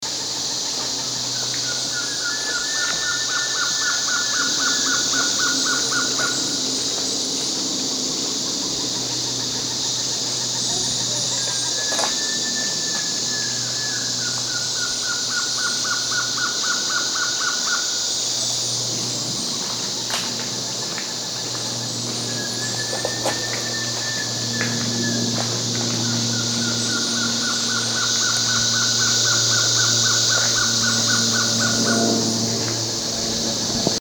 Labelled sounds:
Baird's Trogon (Trogon bairdii)
- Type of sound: song
- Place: Carara NP Loop trail, Costa Rica
- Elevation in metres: 90
- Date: 2019-07-27 11:00